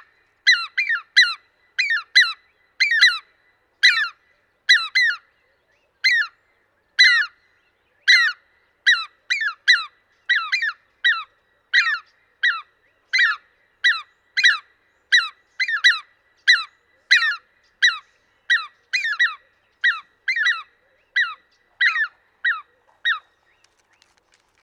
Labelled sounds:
Hemprich's Hornbill (Lophoceros hemprichii)
- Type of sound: call